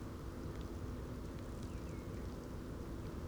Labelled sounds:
Common Greenshank (Tringa nebularia)
- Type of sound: nocturnal flight call
- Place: Saint-Junien, Haute-Vienne, Nouvelle-Aquitaine, France
- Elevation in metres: 220
- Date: 2022-04-13 03:20